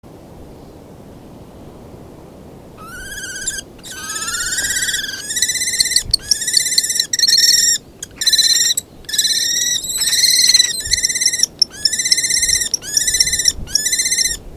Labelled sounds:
Common Kestrel (Falco tinnunculus)
- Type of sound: alarm call, call, flight call
- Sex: female, male
- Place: Priyutnoye, Priyutnenskiy rayon, Respublika Kalmykiya, Russian Federation
- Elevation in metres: 20
- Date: 2017-04-16 08:00